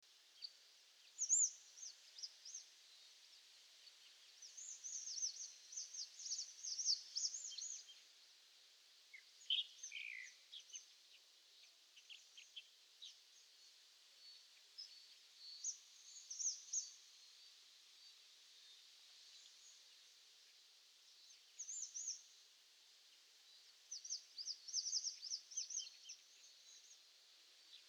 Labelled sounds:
Grey-chinned Minivet (Pericrocotus solaris)
- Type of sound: call
- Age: juvenile
- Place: 天目山, Hang Zhou Shi, Zhe Jiang Sheng, China
- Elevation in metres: 900
- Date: 2019-08-13 6:41